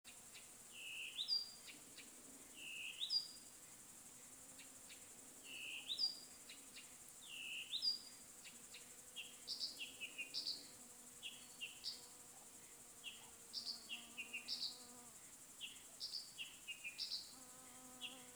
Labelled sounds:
Blyth's Reed Warbler (Acrocephalus dumetorum)
- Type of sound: song
- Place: Neretas pagasts, Nereta Municipality, Latvia
- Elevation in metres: 100
- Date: 2016-06-30 00:18